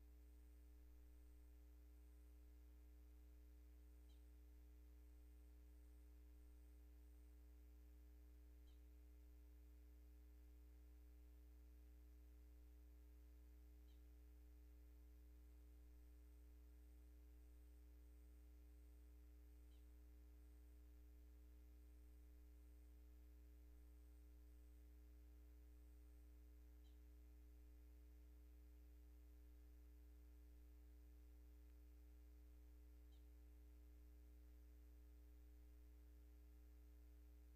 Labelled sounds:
Kinglet Manakin (Machaeropterus regulus)
- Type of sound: song